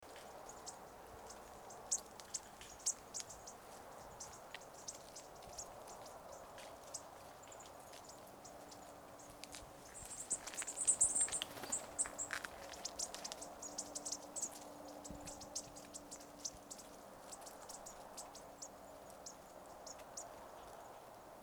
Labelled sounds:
American Bushtit (Psaltriparus minimus)
- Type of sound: call
- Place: Lyons, Boulder, Colorado, United States
- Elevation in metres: 1600
- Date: 2014-01-14 08:30
- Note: A flock of about 15 birds feeding on and near the ground along Apple Valley Road. A bit of road noise and light foot traffic can be heard; so one could filter out the low-frequency "noise" and amplify the resulting recording (however, this recording is unaltered). In scrubby foothills; light snow falling, overcast, -1 degree Celsius, with light wind